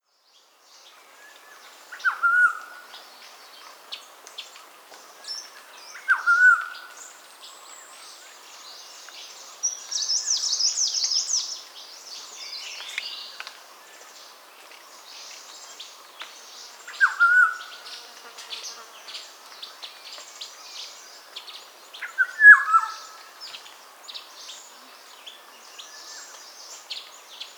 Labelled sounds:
Maroon Oriole (Oriolus traillii)
- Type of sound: song
- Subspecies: traillii
- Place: Doi Pha Hom Pok National Park (Doi Lang East), Thailand
- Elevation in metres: 1800
- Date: 2020-12-18 07:48